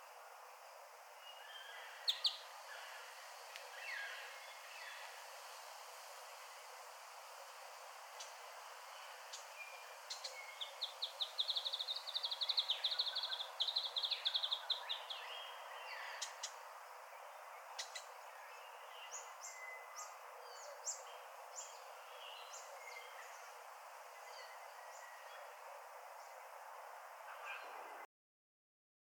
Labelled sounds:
New Holland Honeyeater (Phylidonyris novaehollandiae)
- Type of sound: subsong